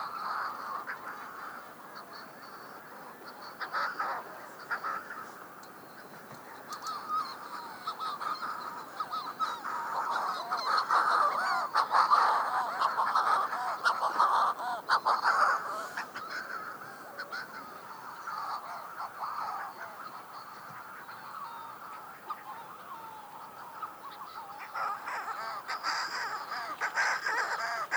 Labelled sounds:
Manx Shearwater (Puffinus puffinus)
- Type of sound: Night flight calling